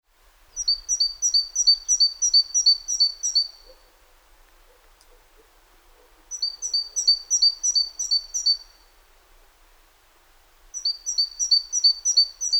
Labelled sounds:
Great Tit (Parus major)
- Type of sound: song
- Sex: male
- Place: Gmina Lipowiec Kościelny, mławski, mazowieckie, Poland
- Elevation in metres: 180
- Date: 2018-03-09 07:30